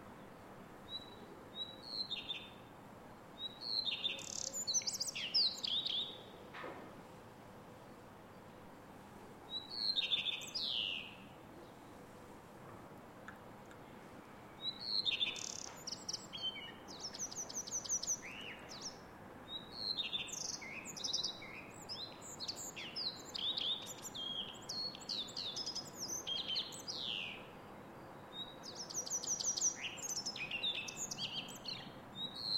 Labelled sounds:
Common Redstart (Phoenicurus phoenicurus)